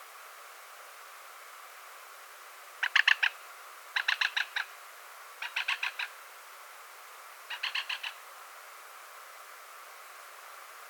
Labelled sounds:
Common Moorhen (Gallinula chloropus)
- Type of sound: nocturnal flight call
- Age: adult
- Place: Ireland (near Upper Rathduff), Cork, County Cork, Ireland
- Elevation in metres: 160
- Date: 2021-02-27 23:00